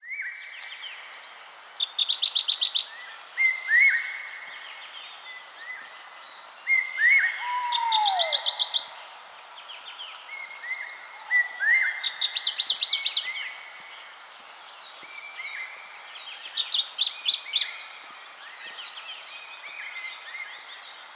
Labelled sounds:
Grey-crowned Warbler (Phylloscopus tephrocephalus)
- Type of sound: song
- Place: Khonoma, Nagaland, India
- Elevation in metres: 1800
- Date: 2017-03-29 06:50
- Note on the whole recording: The weird call at 0:06 is produced by a person